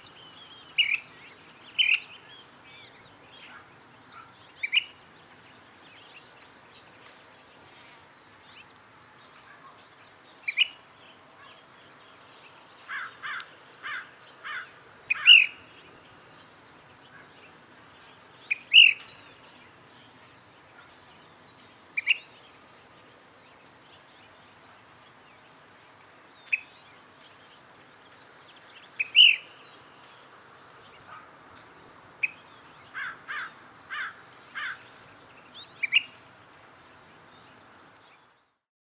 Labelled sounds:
Ash-throated Flycatcher (Myiarchus cinerascens)
- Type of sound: call